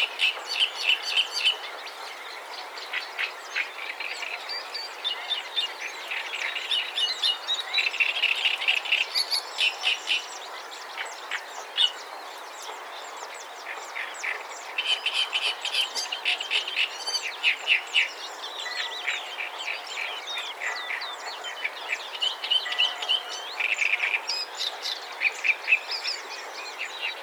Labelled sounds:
Great Reed Warbler (Acrocephalus arundinaceus)
- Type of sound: song